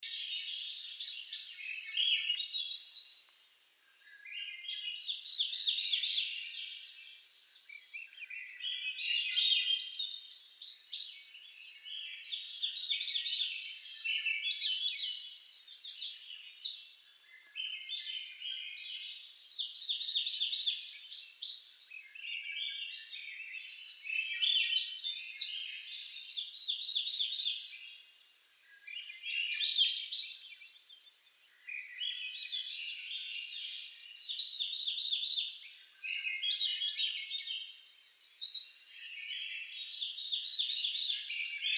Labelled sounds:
American Redstart (Setophaga ruticilla)
- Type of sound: song
- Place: Meziadin Lake Provincial Park, British Columbia, Canada
- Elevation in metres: 260
- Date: 2014-06-25 03:57
- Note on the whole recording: sounds like two birds, one a young male?